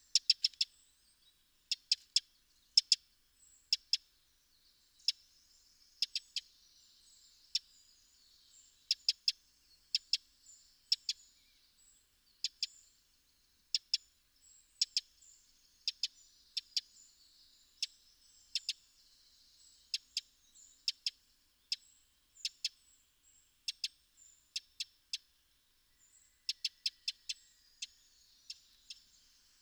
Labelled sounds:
Eurasian Wren (Troglodytes troglodytes)
- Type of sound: alarm call